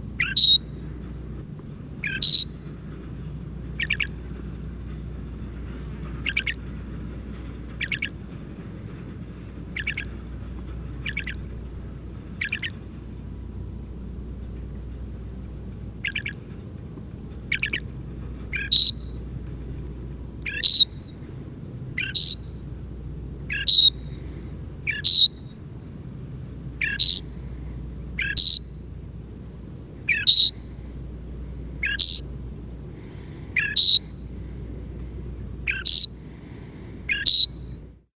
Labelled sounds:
Loggerhead Shrike (Lanius ludovicianus)
- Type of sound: song